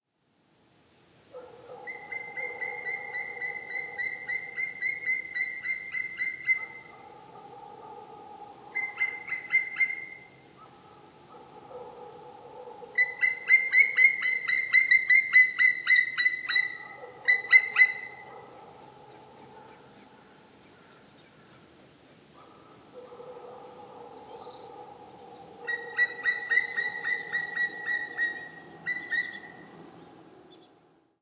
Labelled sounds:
Black Woodpecker (Dryocopus martius)
- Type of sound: call
- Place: Holmnäs, Umeå, Västerbottens län, Sweden
- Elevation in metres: 70
- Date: 2022-03-15 09:00